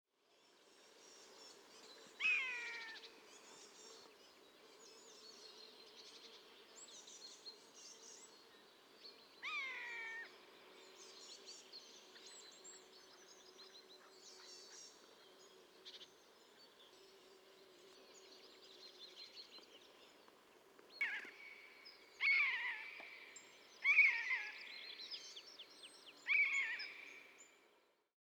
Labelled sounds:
Common Buzzard (Buteo buteo)
- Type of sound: begging call
- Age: juvenile
- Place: Eskilmossen, Almnäs Hjo Västra Götalands län, Sweden
- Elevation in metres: 220
- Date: 2016-07-07 07:24